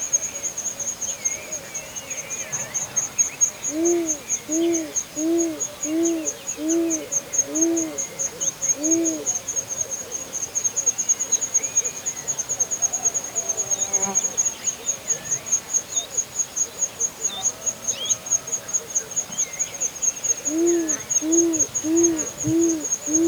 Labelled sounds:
Lemon Dove (Columba larvata)
- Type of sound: song
- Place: Gwassi South (near Magunga), Gwassi, Homa Bay County, Kenya
- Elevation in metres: 1200
- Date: 2023-06-02 08:30